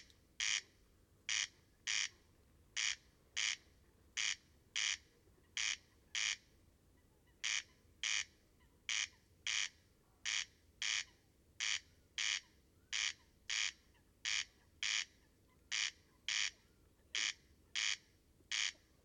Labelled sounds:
Corn Crake (Crex crex)
- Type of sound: song